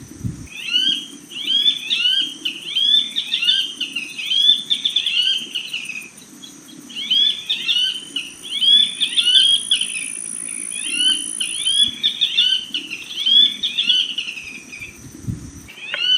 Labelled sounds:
Blackish Rail (Pardirallus nigricans)
- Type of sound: duet, song
- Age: adult
- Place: Aparecida de Goiânia, Viveiro Madeira Real, Goiás, Brazil
- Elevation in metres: 750
- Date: 2022-03-05 10:22